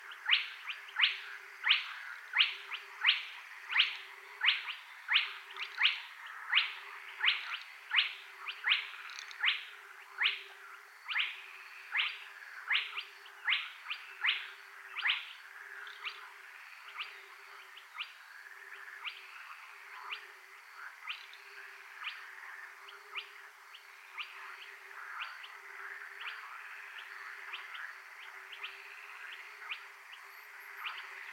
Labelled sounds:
Spotted Crake (Porzana porzana)
- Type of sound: song
- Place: lubelskie voivodeship, Poland
- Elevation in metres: 240
- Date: 2021-05-28 21:15